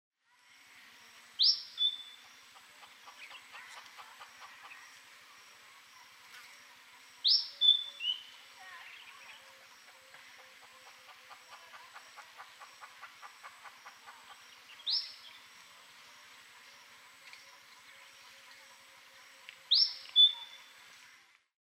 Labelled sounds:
Grey-headed Batis (Batis orientalis)
- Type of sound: song
- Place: Sof Omar, Ethiopia
- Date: 2015-12-11 12:00